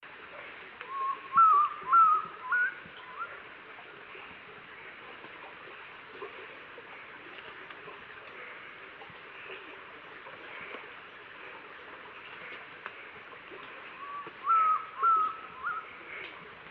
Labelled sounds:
Oriental Bay Owl (Phodilus badius)
- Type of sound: song
- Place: Kaeng Krachan National Park, Ban Krang, KM 15-18, Phetchaburi, Thailand
- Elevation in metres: 320
- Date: 2015-02-02 05:00